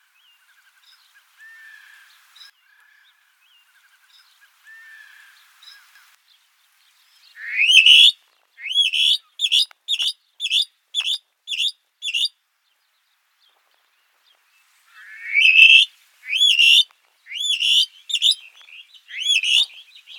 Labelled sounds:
Plumbeous Rail (Pardirallus sanguinolentus)
- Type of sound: call
- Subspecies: landbecki
- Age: adult
- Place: Quintero, Valparaiso, Valparaíso, Chile
- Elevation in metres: 10
- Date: 2023-11-06 02:30
- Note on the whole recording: Single individual calling from reedbeds along river